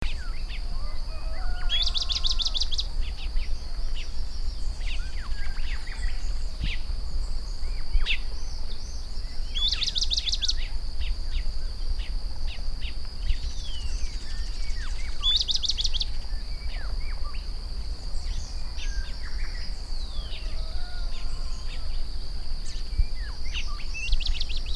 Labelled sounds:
Bran-colored Flycatcher (Myiophobus fasciatus)
- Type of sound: subsong
- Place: Distrito Metropolitano de Quito, Pichincha, Parroquia Nanegalito, Nueva Granada, Hacienda Los Yumbos, Ecuador
- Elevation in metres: 1600
- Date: 2021-02-16 06:31